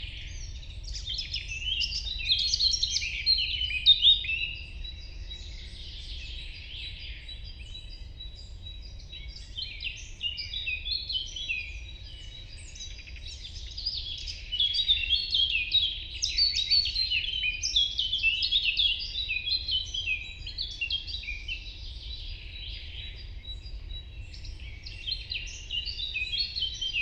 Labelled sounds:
Eurasian Blackcap (Sylvia atricapilla)
- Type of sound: song
- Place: Veckholms skjutfält, Uppland, Sweden
- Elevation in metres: 40
- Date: 2023-06-10 07:27